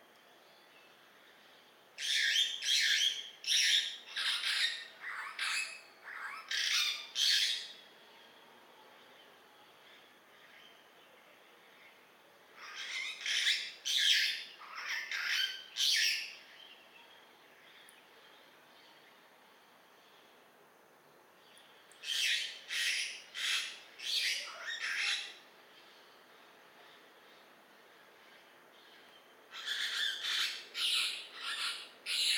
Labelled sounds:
Long-tailed Glossy Starling (Lamprotornis caudatus)
- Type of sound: song